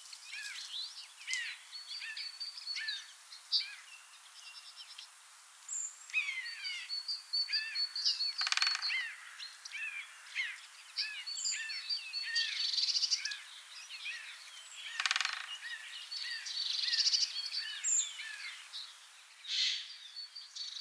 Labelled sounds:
Eurasian Jay (Garrulus glandarius)